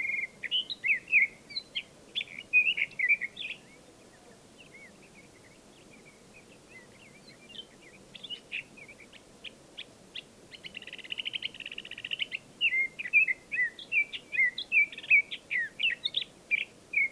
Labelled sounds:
Sage Thrasher (Oreoscoptes montanus)
- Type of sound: song